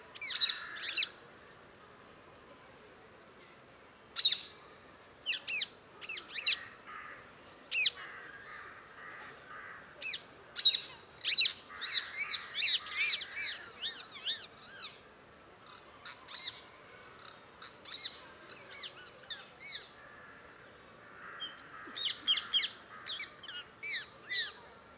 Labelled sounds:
Rose-ringed Parakeet (Psittacula krameri)
- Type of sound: call
- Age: adult
- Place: Jardin des Plantes (near Paris), Arrondissement de Paris, Île-de-France, France
- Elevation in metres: 30
- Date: 2020-01-04 16:00
- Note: Group of birds foraging in a public park. Distance: >20m Equipment: Dodotronic HiSound Stéréo AOM5024L parabola + Olympus LS-12